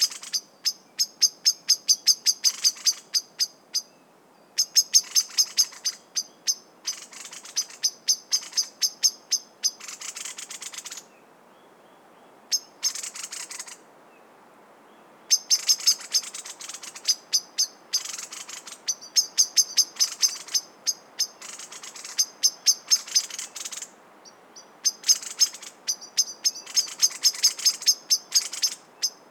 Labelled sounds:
Common Blackbird (Turdus merula)